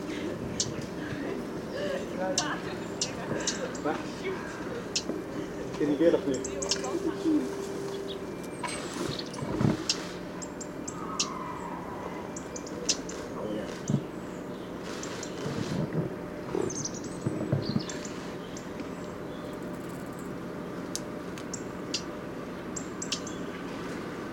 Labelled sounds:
Dusky Warbler (Phylloscopus fuscatus)
- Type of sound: call
- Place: Oegstgeest, Oegstgeest, Zuid-Holland, Netherlands
- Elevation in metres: 0
- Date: 2020-11-10 15:25